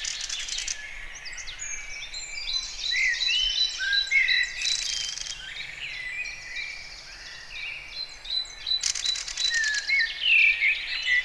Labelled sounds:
Mistle Thrush (Turdus viscivorus)
- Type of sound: call